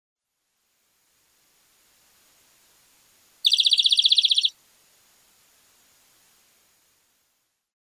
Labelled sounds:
Unicolored Blackbird (Agelasticus cyanopus)
- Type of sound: song
- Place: Bajos Submeridionales (La Costa), rio Saladillo, San Cristobal, Santa Fe, Argentina